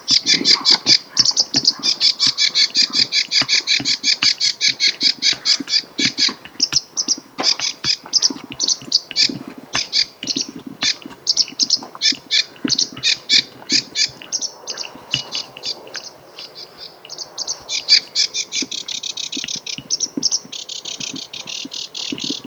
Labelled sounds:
Sedge Warbler (Acrocephalus schoenobaenus)